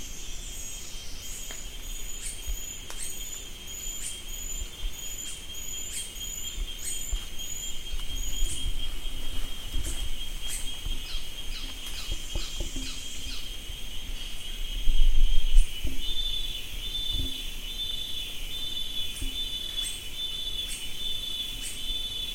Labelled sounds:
Ochre-bellied Flycatcher (Mionectes oleagineus)
- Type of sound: song